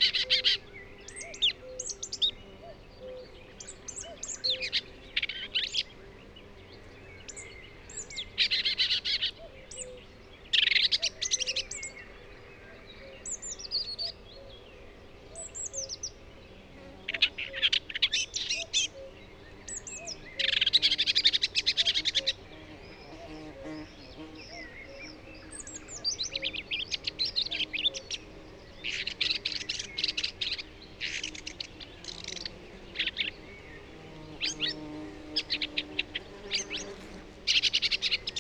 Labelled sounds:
Red-backed Shrike (Lanius collurio)
- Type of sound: song